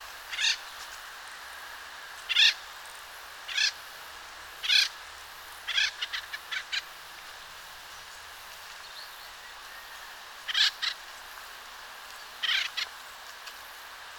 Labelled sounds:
Acorn Woodpecker (Melanerpes formicivorus)
- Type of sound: begging call, song
- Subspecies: formicivorus
- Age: adult
- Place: Tacámbaro, Michoacán, Mexico
- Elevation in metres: 1300
- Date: 2020-07-11 15:30
- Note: wildtronics mono amplified, tascam Dr05